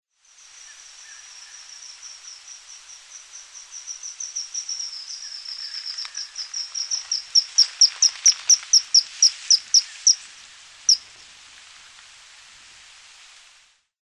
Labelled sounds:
Andean Tit-Spinetail (Leptasthenura andicola)
- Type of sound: call
- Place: Papallacta pass, Pichincha, Ecuador
- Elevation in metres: 3500
- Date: 2006-02-12 10:00